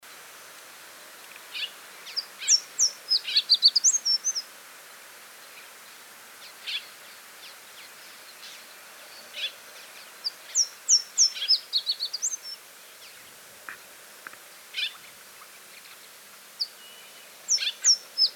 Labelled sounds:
Purple-banded Sunbird (Cinnyris bifasciatus)
- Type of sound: song
- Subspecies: microrhynchus
- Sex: male
- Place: Sagala Lodge, Tsavo West, Kenya
- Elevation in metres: 600
- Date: 2018-12-07 17:37
- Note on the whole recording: [Thanks to James Bradley for confirming the ID. Most observers claim to see the very similar Tsavo Sunbird at this site but all the birds I saw and heard during two days visit seemed to be Purple-banded Sunbird - although James notes tha Tsavo Sunbird definately occurs at this site]